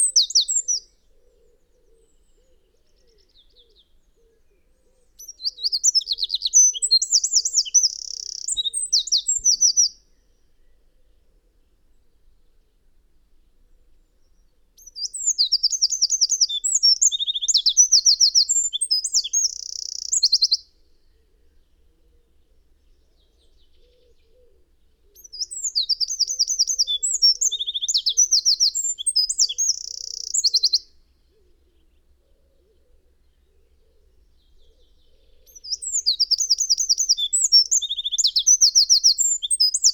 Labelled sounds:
Eurasian Wren (Troglodytes troglodytes)
- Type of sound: song